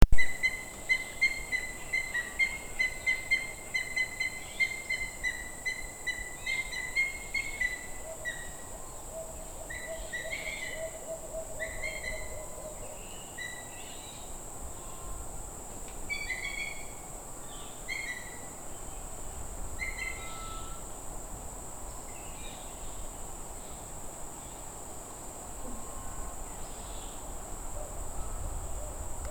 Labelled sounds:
Micronesian Megapode (Megapodius laperouse)
- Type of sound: call
- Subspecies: senex
- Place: Peleliu, Palau
- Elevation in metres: 0
- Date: 2012-11-24 09:30
- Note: foraging